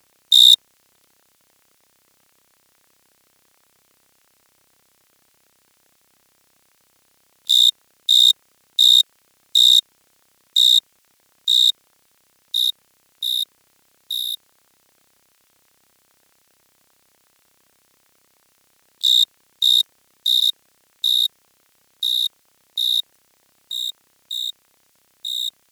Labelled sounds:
Tree Cricket (Oecanthus pellucens)
- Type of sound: calling song